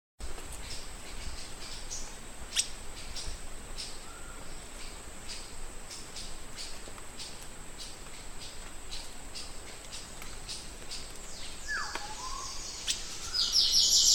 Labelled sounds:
Sao Tome Weaver (Ploceus sanctithomae)
- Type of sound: call
- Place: Bom Successo, Sao Tome
- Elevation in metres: 1200
- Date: 2013-04-13 09:30